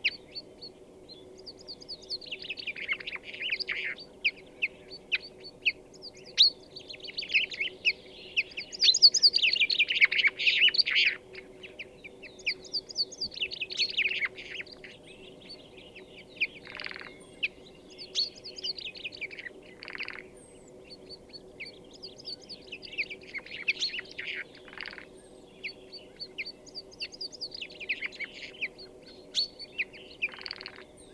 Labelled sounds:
Common Chaffinch (Fringilla coelebs)
- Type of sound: song